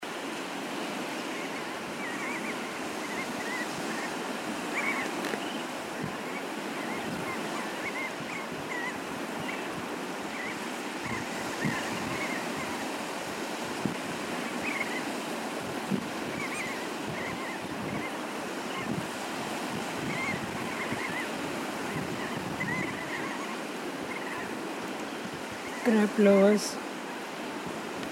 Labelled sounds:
Crab-plover (Dromas ardeola)
- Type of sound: call
- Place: Michamvi Kae, Kati, Unguja South Region, Tanzania
- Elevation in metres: 20
- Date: 2019-10-03 07:30